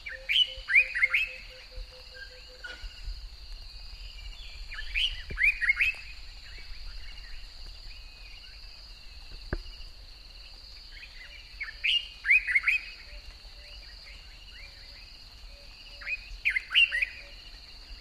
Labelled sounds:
Dark-capped Bulbul (Pycnonotus tricolor)
- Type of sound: song
- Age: adult
- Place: Wild Fig Farm, Wild Fig Country Estate, South Africa
- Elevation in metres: 900
- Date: 2018-12-24 09:30